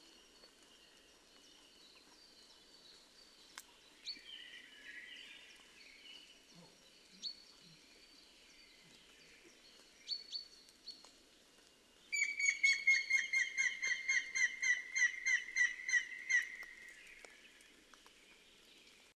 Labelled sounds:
Grey-headed Woodpecker (Picus canus)
- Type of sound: song